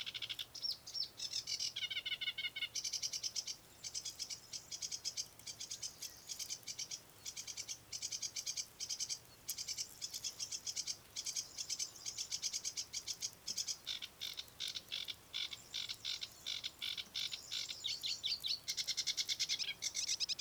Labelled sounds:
Sedge Warbler (Acrocephalus schoenobaenus)